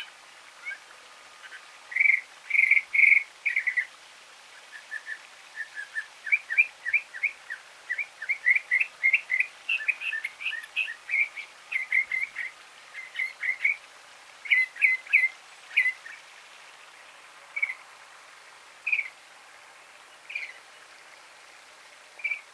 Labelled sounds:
Northern Mockingbird (Mimus polyglottos)
- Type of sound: song